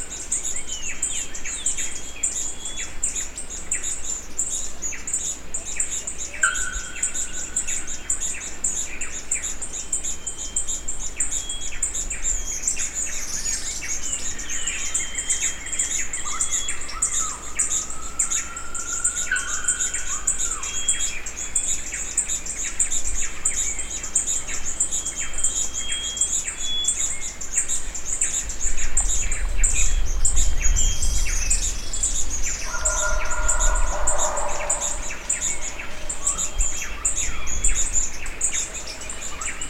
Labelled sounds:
Green-crowned Plovercrest (Stephanoxis lalandi)
- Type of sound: song